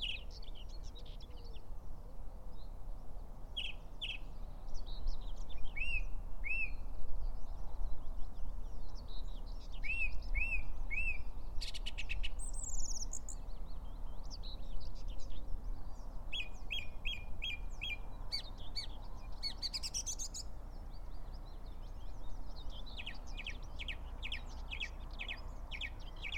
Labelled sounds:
Song Thrush (Turdus philomelos)
- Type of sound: song